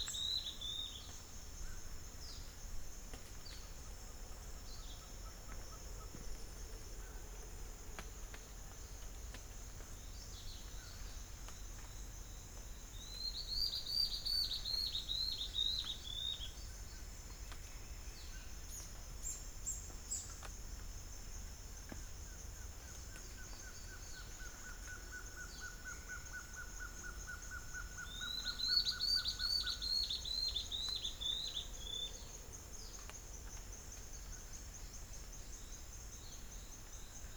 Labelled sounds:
Spotted Antbird (Hylophylax naevioides)
- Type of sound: song